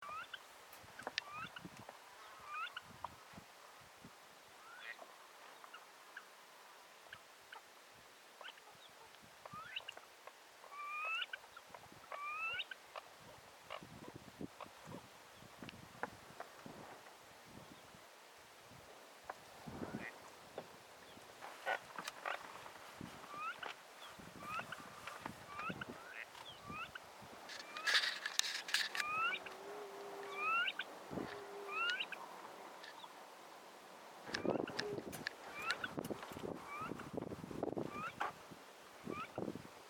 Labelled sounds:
Black-necked Grebe (Podiceps nigricollis)
- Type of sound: song
- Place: Jackson County, Colorado, United States
- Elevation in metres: 2500
- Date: 2016-06-18 16:30